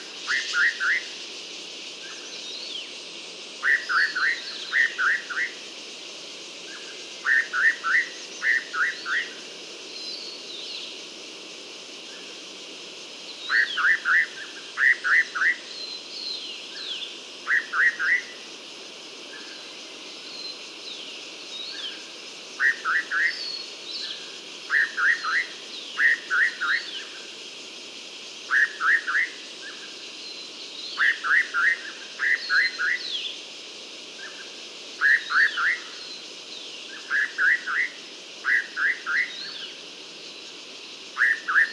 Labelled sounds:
Taiwan Scimitar Babbler (Pomatorhinus musicus)
- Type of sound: call
- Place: Nanheng, Taiwan
- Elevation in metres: 1900
- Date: 2020-06-16 09:00